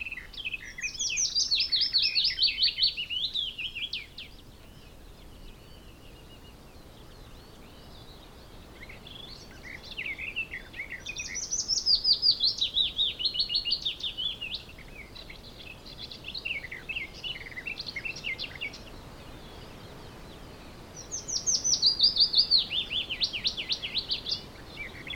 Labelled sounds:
Willow Warbler (Phylloscopus trochilus)
- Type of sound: song